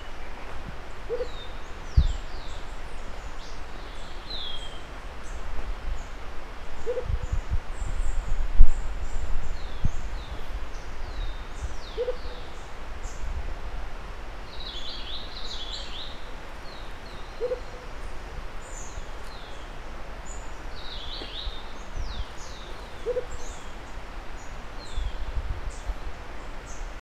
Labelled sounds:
Andean Motmot (Momotus aequatorialis)
- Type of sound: song